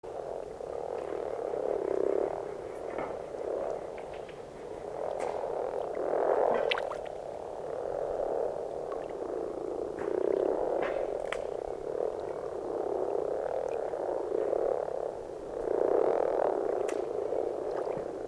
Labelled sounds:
Common Frog (Rana temporaria)
- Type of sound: advertisement call
- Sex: male
- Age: adult
- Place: Viktoriya, Gorod Cheboksary, Chuvashia Republic, Russian Federation
- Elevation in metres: 120
- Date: 2019-04-21 09:30